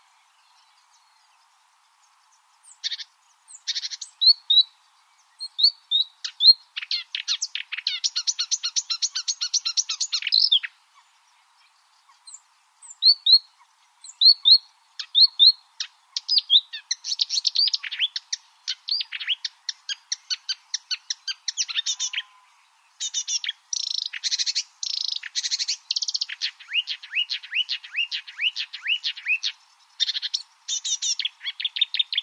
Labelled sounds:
Marsh Warbler (Acrocephalus palustris)
- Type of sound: song